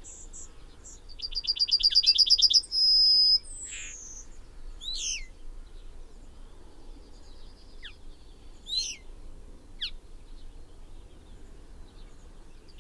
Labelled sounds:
Yellowhammer (Emberiza citrinella)
- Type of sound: song